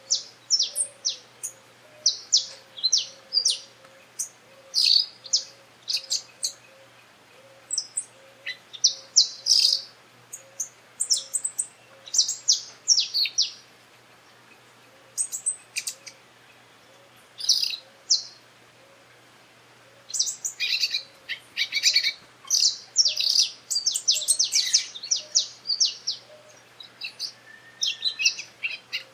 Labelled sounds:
Violaceous Euphonia (Euphonia violacea)
- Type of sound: song